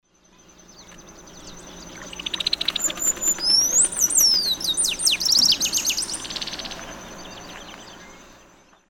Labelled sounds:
Shiny Cowbird (Molothrus bonariensis)
- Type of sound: call, flight song
- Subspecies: aequatorialis
- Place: Manabí: Pedernales, Ecuador
- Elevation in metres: 30